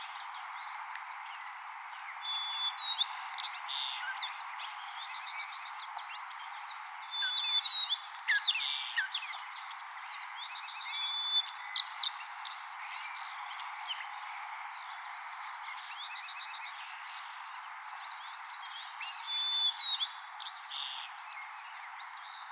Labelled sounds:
White-crowned Sparrow (Zonotrichia leucophrys)
- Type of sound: song
- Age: adult
- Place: Cape Cod (near North Truro), Barnstable County, Massachusetts, United States
- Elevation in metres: 0
- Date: 2020-05-16 09:30